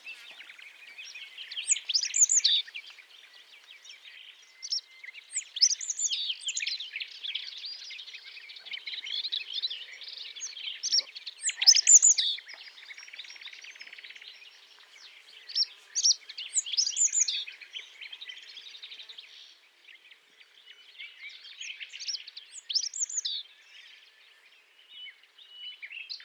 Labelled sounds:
Rock Bunting (Emberiza cia)
- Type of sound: song
- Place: Opoul-Périllos, Pyrénées-Orientales, Languedoc-Roussillon, France
- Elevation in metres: 300
- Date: 2018-05-20 10:00